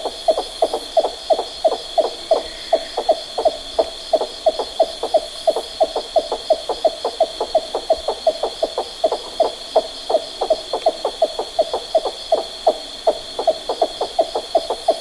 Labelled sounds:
Sumba Boobook (Ninox rudolfi)
- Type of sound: song